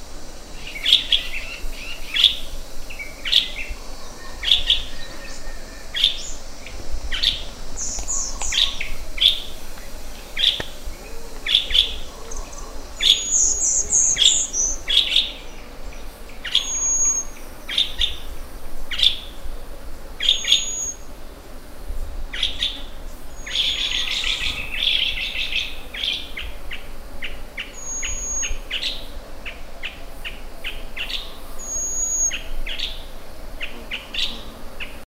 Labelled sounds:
Malagasy Bulbul (Hypsipetes madagascariensis)